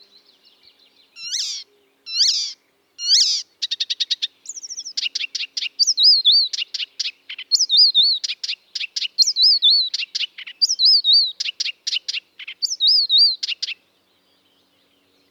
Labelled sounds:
Icterine Warbler (Hippolais icterina)
- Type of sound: song